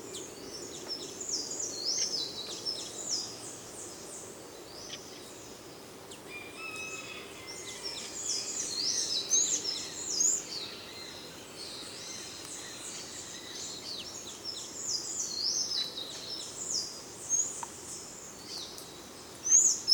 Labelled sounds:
Sayaca Tanager (Thraupis sayaca)
- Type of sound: song